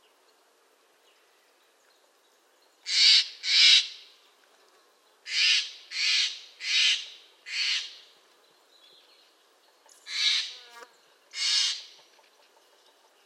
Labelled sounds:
Steller's Jay (Cyanocitta stelleri)
- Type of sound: call